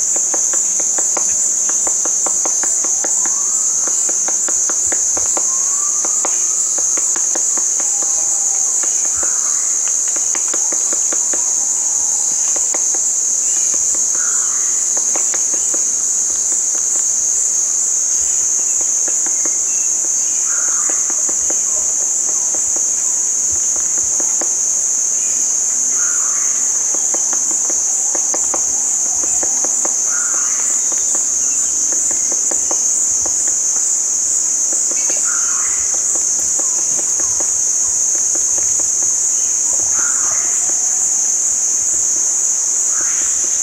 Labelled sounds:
Black-and-buff Woodpecker (Meiglyptes jugularis)
- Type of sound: call